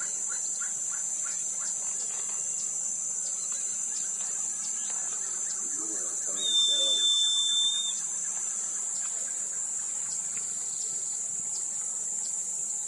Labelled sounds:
Great Black Hawk (Buteogallus urubitinga)